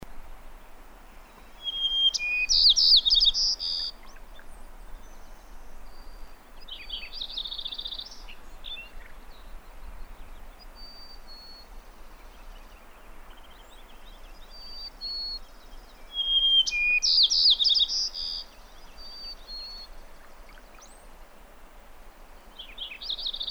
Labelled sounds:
White-crowned Sparrow (Zonotrichia leucophrys)
- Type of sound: song
- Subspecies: oriantha
- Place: Waterton Lakes National Park - Lonesome Lake, Alberta, Canada
- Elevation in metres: 1300
- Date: 2015-05-10 11:30
- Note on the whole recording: A very widespread song type from dark-lored oriantha breeding in Waterton Lakes National Park